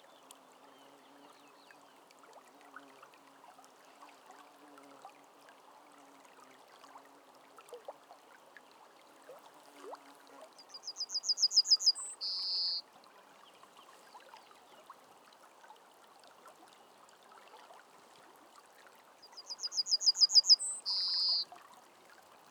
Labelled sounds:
Pine Bunting (Emberiza leucocephalos)
- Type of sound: song